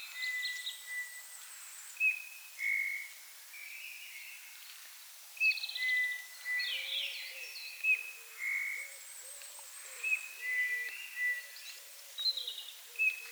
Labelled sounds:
Eurasian Bullfinch (Pyrrhula pyrrhula)